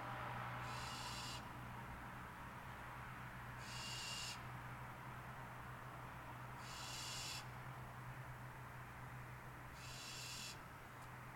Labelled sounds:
Western Barn Owl (Tyto alba)